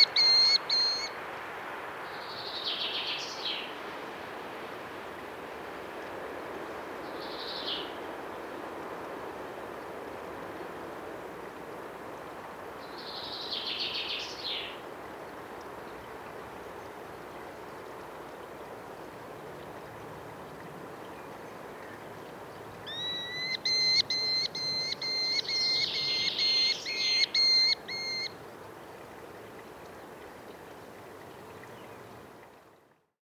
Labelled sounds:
Merlin (Falco columbarius)
- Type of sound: call